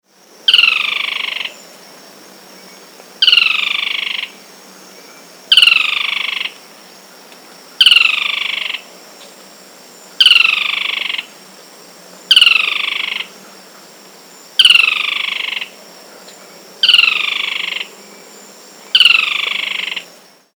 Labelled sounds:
Olive-backed Foliage-gleaner (Automolus infuscatus)
- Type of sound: song
- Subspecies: badius
- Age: adult
- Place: Manacapuru, Amazonas, Brazil
- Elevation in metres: 40
- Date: 2021-06-12 07:49
- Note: At the interior of a primary terra firme forest, in one of the many trails. The individual was not seen, but was really close to us in a dense thicket